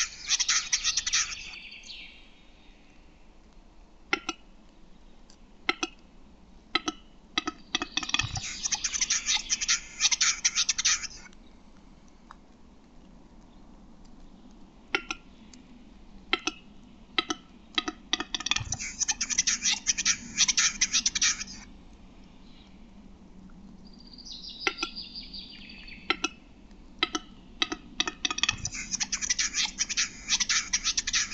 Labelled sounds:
Western Capercaillie (Tetrao urogallus)